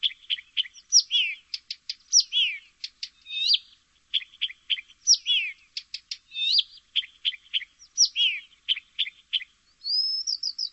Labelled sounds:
Blyth's Reed Warbler (Acrocephalus dumetorum)
- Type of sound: song